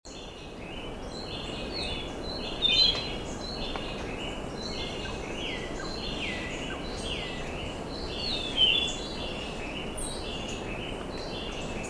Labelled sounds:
Andean Solitaire (Myadestes ralloides)
- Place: PNN Cueva de los Guácharos, Colombia
- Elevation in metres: 1810
- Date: 2001-01-11